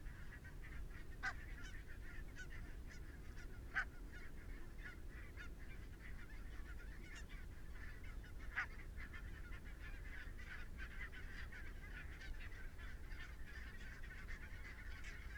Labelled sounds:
Barnacle Goose (Branta leucopsis)